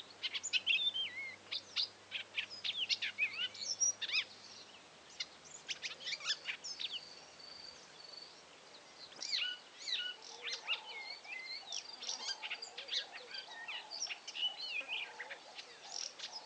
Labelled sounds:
Icterine Warbler (Hippolais icterina)
- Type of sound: song